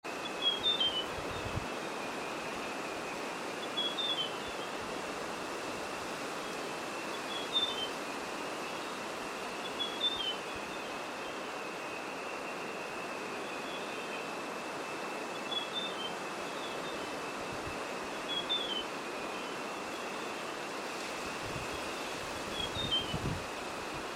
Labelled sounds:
Olive-flanked Ground Robin (Cossypha anomala)
- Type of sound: song
- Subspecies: anomala
- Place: Mulanje, Southern Region, Malawi
- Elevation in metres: 1900
- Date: 2019-11-29 09:00